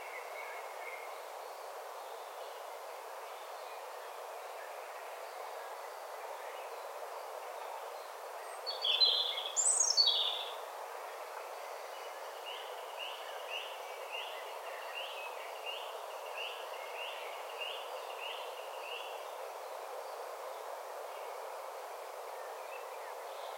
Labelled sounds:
European Robin (Erithacus rubecula)
- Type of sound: song